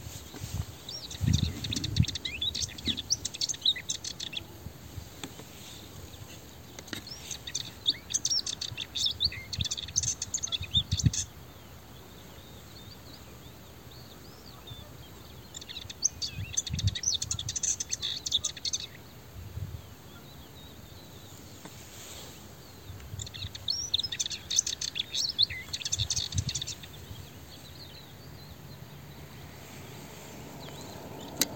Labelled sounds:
Sardinian Warbler (Curruca melanocephala)
- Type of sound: song
- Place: Cuenca Alta del Manzanares (near Soto del Real), Madrid, Comunidad de Madrid, Spain
- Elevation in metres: 1100
- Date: 2020-05-24 9:30